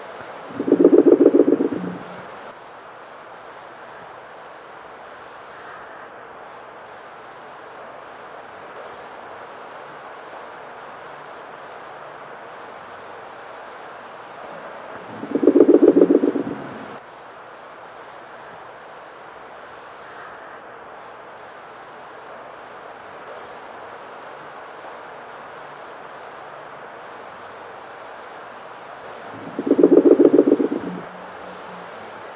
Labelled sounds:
Tawny-browed Owl (Pulsatrix koeniswaldiana)
- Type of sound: song